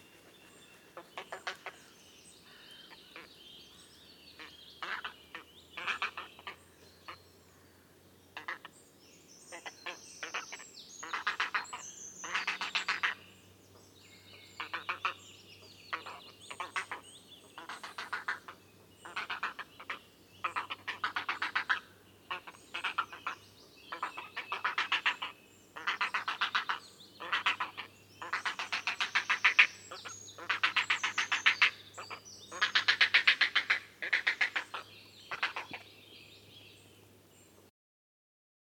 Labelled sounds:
Grey Heron (Ardea cinerea)